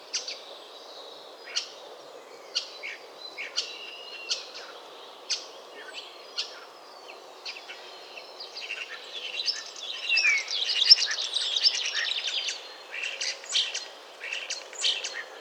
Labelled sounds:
Common Starling (Sturnus vulgaris)
- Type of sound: imitation of pelophylax frog, mimicry/imitation
- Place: Ville-d'Avray, Hauts-de-Seine, Île-de-France, France
- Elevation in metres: 130
- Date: 2020-04-05 07:00